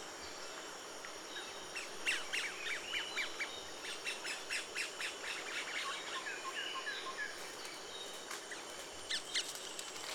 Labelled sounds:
Buff-necked Woodpecker (Meiglyptes tukki)
- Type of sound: call
- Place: Maliau Basin forest, Sabah, Malaysia
- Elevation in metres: 380
- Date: 2019-06-25 06:30